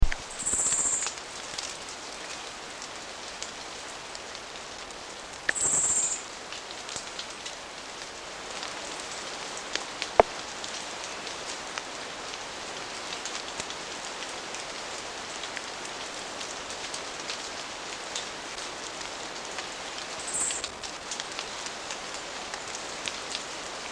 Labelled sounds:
White-throated Oxylabes (Oxylabes madagascariensis)
- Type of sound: call
- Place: Ranomafana National Park, Madagascar
- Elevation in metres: 950
- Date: 1993-10-21 06:15
- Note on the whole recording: Previously published on AVoCet as AV10323. Certainty: 100%. ID determined by: not specifically indicated; recordist normally sees birds recorded and indicates if any question. GPS: Google Earth. Habitat: forest dominated by fairly small trees covered in moss, sparse undergrowth with a lot of leaf litter